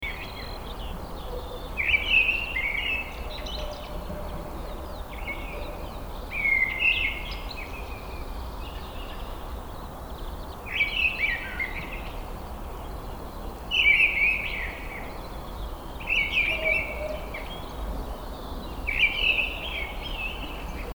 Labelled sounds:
Mistle Thrush (Turdus viscivorus)
- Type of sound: song
- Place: Station Lunda, Uppsala län, Sweden
- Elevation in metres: 20
- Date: 2021-03-31 10:00